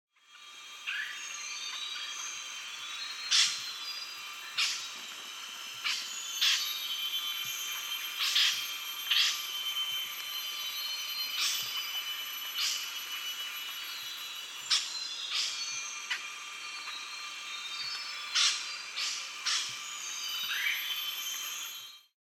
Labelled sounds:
Ochraceous Bulbul (Alophoixus ochraceus)
- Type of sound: call
- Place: Base of Old road to Fraser's Hill. The Gap, Pahang, Malaysia
- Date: 2014-05-27 07:00